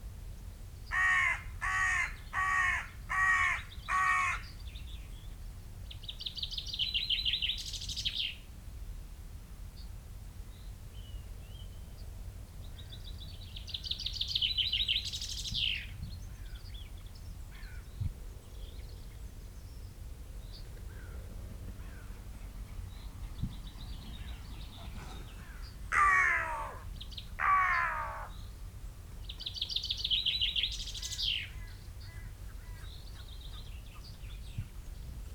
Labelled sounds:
Carrion Crow (Corvus corone)